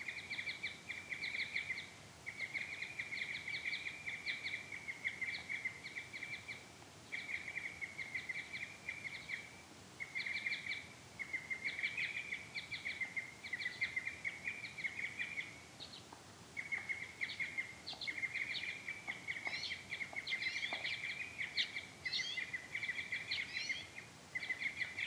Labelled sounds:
Red Crossbill (Loxia curvirostra)